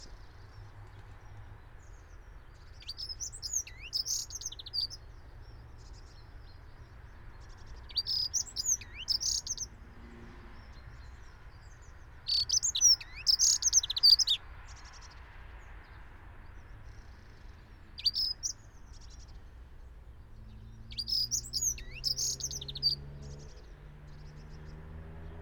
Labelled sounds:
Dunnock (Prunella modularis)
- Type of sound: song
- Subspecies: modularis
- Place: Ryedale District, (near Helperthorpe), North Yorkshire, England, United Kingdom
- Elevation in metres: 80
- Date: 2019-02-11 08:36